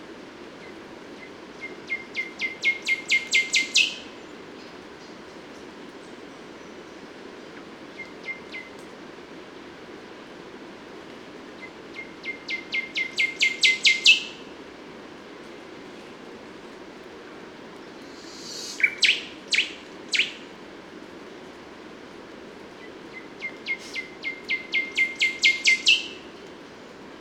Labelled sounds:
Regent Whistler (Pachycephala schlegelii)
- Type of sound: song